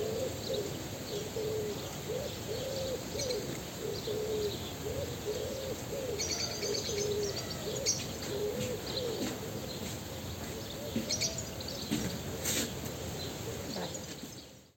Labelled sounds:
Common Blackbird (Turdus merula)
- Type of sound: alarm call